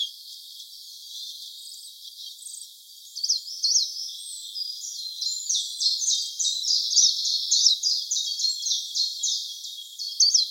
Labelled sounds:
Hume's Leaf Warbler (Phylloscopus humei)